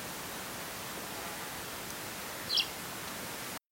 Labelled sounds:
Eurasian Tree Sparrow (Passer montanus)
- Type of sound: flight call
- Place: Castricum, Castricum, Noord-Holland, Netherlands
- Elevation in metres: 10
- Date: 2020-08-12 10:05
- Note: At first we thought it was a Tawny Pipit, but it appears to be Tree Sparrow. We didn`t see the flying by bird